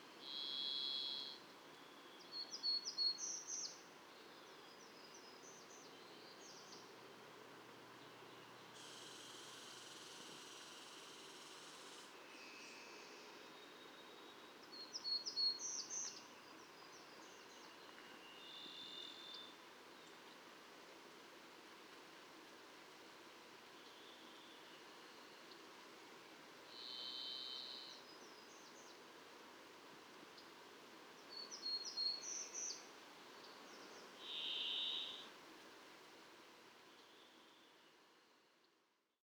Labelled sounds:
Townsend's Warbler (Setophaga townsendi)
- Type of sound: song